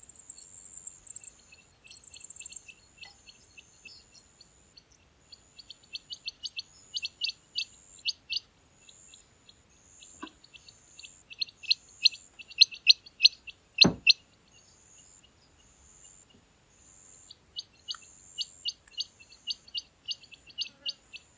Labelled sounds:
Harlequin Quail (Coturnix delegorguei)
- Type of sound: call